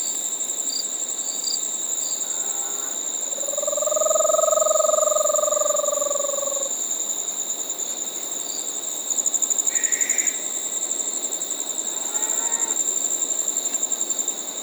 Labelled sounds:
Eastern Screech Owl (Megascops asio)
- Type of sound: song